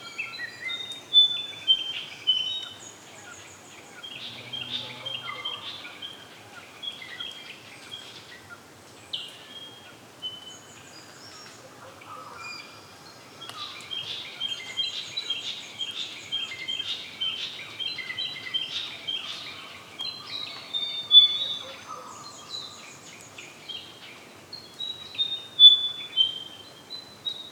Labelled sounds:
Northern Fantail (Rhipidura rufiventris)
- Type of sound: song